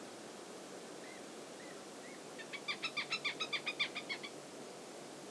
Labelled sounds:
Black-tailed Godwit (Limosa limosa)
- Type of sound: flight call, nocturnal flight call
- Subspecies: islandica
- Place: Knott End-on-Sea, Fylde, Lancashire, England, United Kingdom
- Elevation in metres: 0
- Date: 2017-05-08 23:22